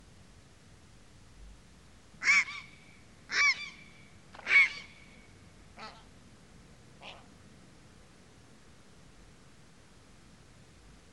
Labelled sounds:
Grey Heron (Ardea cinerea)
- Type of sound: nocturnal flight call
- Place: Ballyvoge, Cork, County Cork, Ireland
- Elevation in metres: 50
- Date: 2022-06-04 02:00